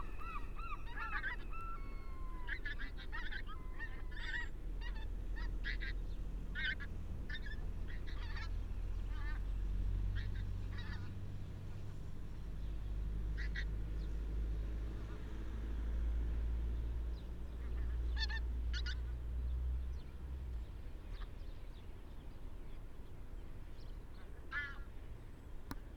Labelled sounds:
Pink-footed Goose (Anser brachyrhynchus)
- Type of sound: call, flight call
- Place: Amble, Northumberland, England, United Kingdom
- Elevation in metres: 10
- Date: 2016-11-17 08:56
- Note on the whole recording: Pink-footed geese calls ... not filtered ... parabolic ... background noise